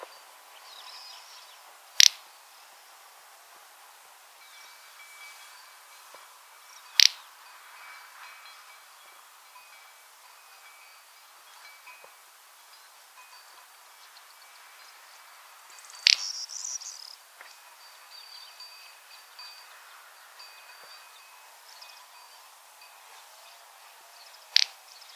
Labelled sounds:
Little Bustard (Tetrax tetrax)
- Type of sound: song
- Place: Bezouce, Gard, Occitanie, France
- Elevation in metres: 70
- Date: 2017-04-10 20:00